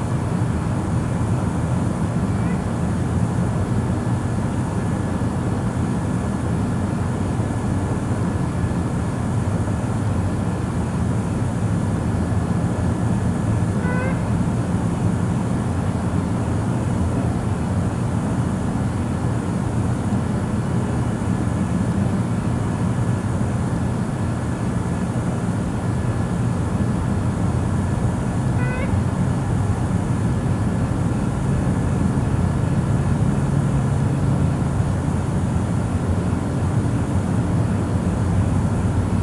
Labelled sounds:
Great Horned Owl (Bubo virginianus)
- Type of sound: nocturnal flight call